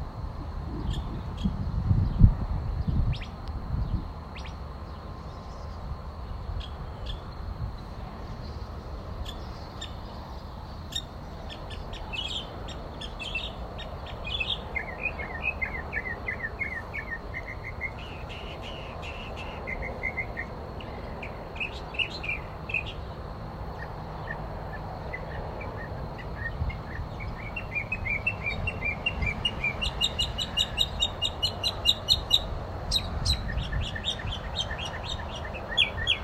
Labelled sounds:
Northern Mockingbird (Mimus polyglottos)